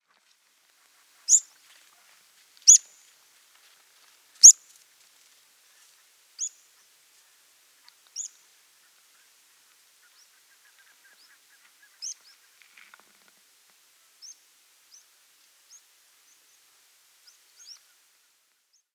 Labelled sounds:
European Rock Pipit (Anthus petrosus)
- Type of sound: flight call
- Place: Schiermonnikoog, Schiermonnikoog, Friesland, Netherlands
- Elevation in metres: 0
- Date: 2018-10-19 12:00